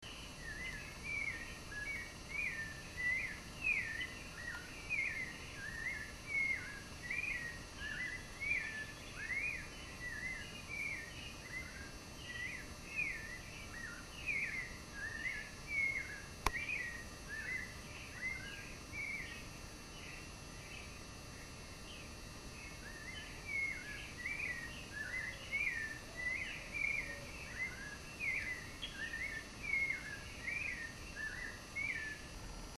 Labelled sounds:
White-necked Thrush (Turdus albicollis)
- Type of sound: song
- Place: Cerro Arequita, Lavalleja, Uruguay
- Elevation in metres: 60
- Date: 2007-12-01 9:02